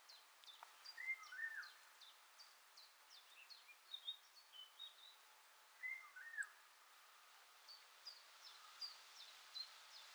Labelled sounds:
Eurasian Golden Oriole (Oriolus oriolus)
- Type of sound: song
- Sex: male
- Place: Kalenberg, Steenwijkerland, Overijssel, Netherlands
- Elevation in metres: 0
- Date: 2023-07-14 13:30